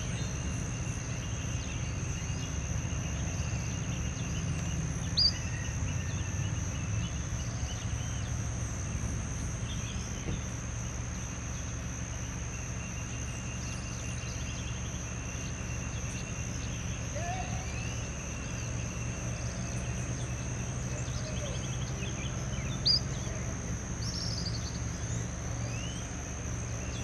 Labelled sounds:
Tropical Pewee (Contopus cinereus)
- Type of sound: call